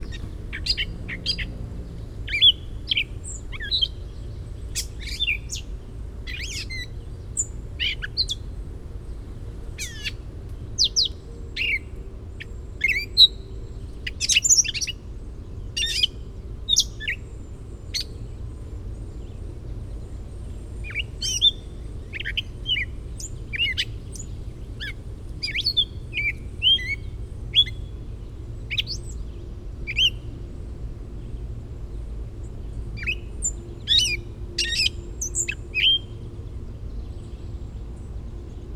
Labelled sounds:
Grey Catbird (Dumetella carolinensis)
- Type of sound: song
- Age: adult
- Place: Mont Royal Cemetery, Montréal, Québec, Canada
- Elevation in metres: 160
- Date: 2023-07-12 07:30
- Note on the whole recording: Singing hidden inside a bush